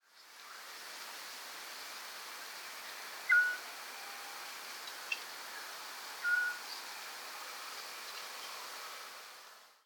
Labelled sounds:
Eurasian Scops Owl (Otus scops)
- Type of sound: nocturnal flight call
- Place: Arrondissement de Chinon (near Savigné-sur-Lathan), Indre-et-Loire, Centre-Val de Loire, France
- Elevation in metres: 90
- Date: 2022-05-11 23:00